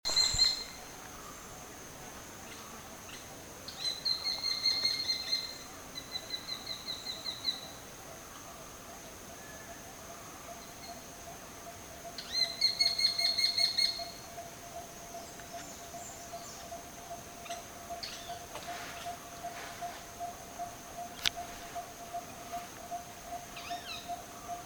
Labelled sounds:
Heart-spotted Woodpecker (Hemicircus canente)
- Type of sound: call, song
- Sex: female, male
- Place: Cotigao Wildlife Sanctuary Goa, India
- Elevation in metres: 20
- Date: 2017-02-18 16:30